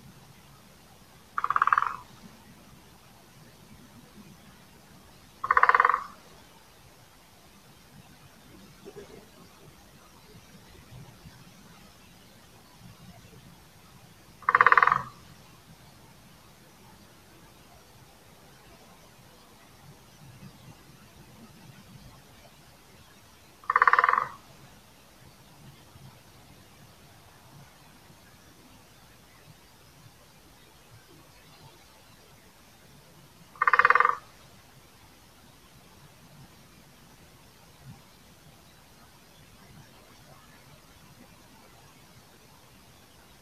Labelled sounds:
Great Spotted Woodpecker (Dendrocopos major)
- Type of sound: drumming